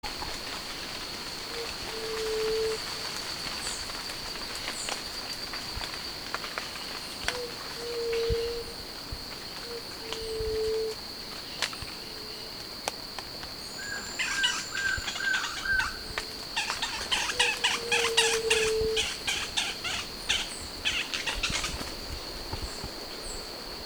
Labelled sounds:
White-tipped Dove (Leptotila verreauxi)
- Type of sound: song
- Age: adult
- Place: Foz do Iguaçu, Foz do Iguaçu, Paraná, Brazil
- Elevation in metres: 200
- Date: 2021-06-04 09:00